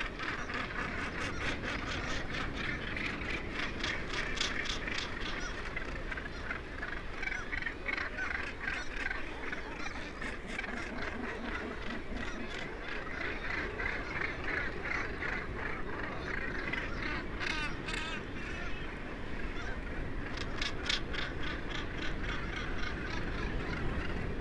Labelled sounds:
Northern Gannet (Morus bassanus)